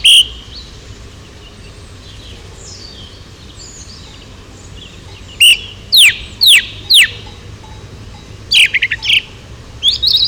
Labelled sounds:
Song Thrush (Turdus philomelos)
- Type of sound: song